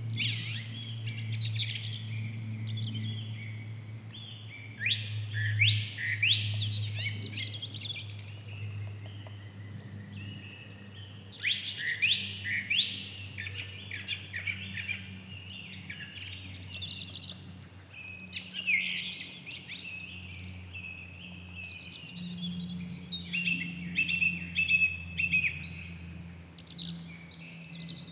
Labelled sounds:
Song Thrush (Turdus philomelos)
- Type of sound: song